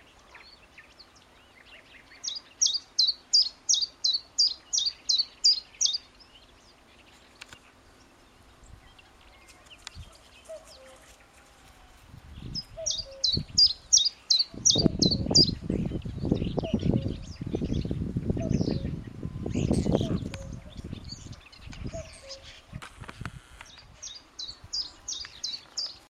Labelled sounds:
Common Chiffchaff (Phylloscopus collybita)
- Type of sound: song